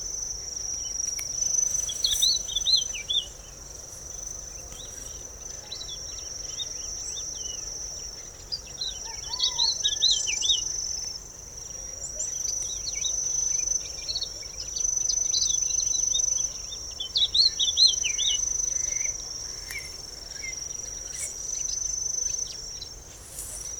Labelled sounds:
Northern Crombec (Sylvietta brachyura)
- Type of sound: call, song
- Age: adult
- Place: Mairi (near Maiduguri), Jere, Borno, Nigeria
- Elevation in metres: 320
- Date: 2021-10-10 06:30